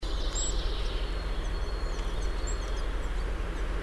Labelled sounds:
European Crested Tit (Lophophanes cristatus)
- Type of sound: alarm call
- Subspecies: cristatus
- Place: Estonia 57°45'29.38'N, 24°34'5.11'E, Estonia
- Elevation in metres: 40
- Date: 2010-04-30 10:00